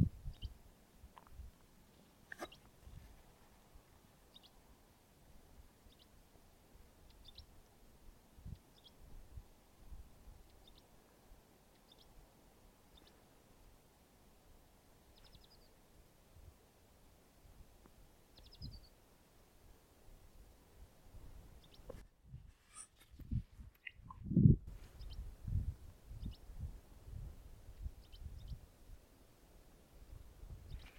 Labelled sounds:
Rufous-capped Lark (Calandrella eremica)
- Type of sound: song